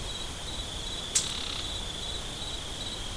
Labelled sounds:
Rufous-capped Spinetail (Synallaxis ruficapilla)
- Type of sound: song
- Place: Parque Estadual da Serra Furada, Orleans, Santa Catarina, Brazil
- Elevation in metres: 420
- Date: 2015-06-06 08:30